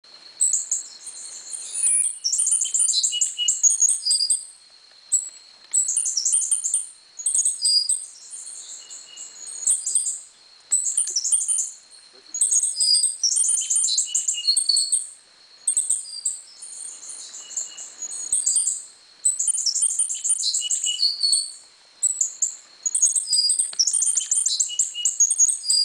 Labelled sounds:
White-striped Warbler (Myiothlypis leucophrys)
- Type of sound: duet, song
- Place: Itacambira, Brazil
- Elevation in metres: 1100
- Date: 2008-12-05 06:37